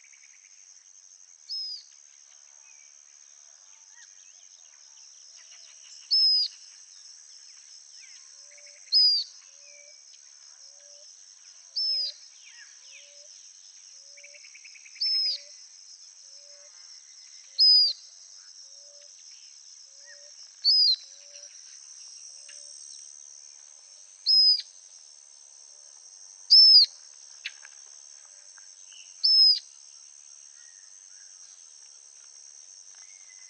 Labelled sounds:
Northern Beardless Tyrannulet (Camptostoma imberbe)